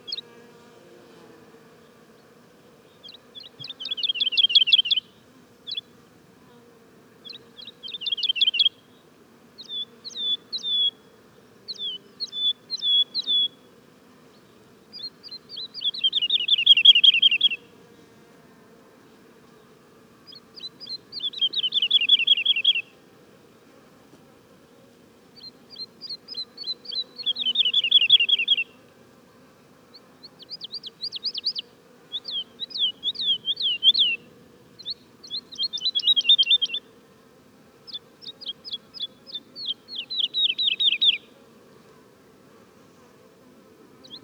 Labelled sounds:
Woodlark (Lullula arborea)
- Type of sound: song